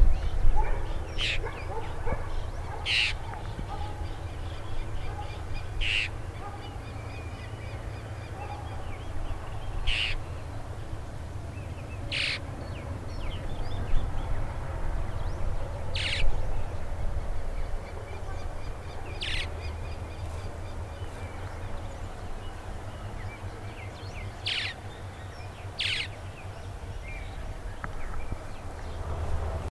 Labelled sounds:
Grey-breasted Martin (Progne chalybea)
- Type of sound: call